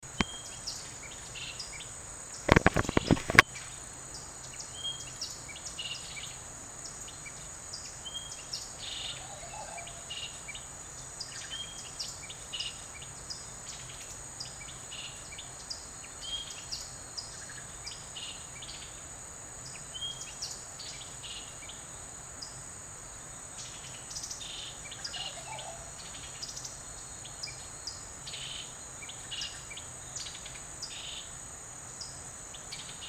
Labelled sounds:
Olive-backed Euphonia (Euphonia gouldi)
- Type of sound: call, song
- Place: Río Santiago Nature Resort, Masica, Atlántida, Honduras
- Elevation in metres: 160
- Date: 2016-02-02 15:00